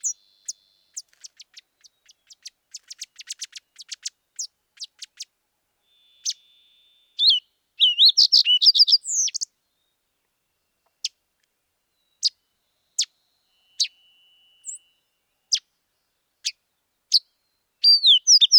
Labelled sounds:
Sooty Fox Sparrow (Passerella unalaschcensis)